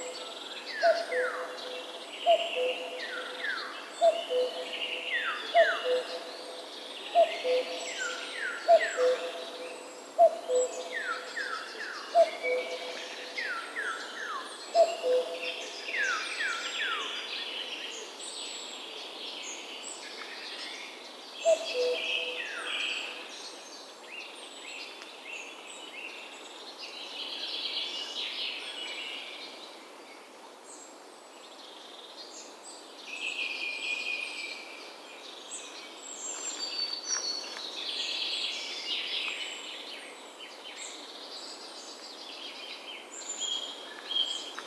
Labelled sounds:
Common Cuckoo (Cuculus canorus)
- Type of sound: song